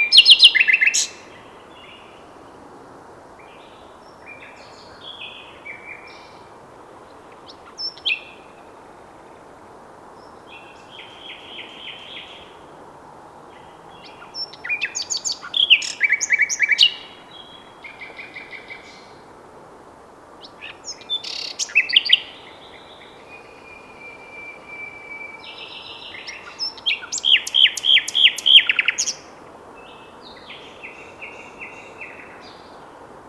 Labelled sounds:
Common Nightingale (Luscinia megarhynchos)
- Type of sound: song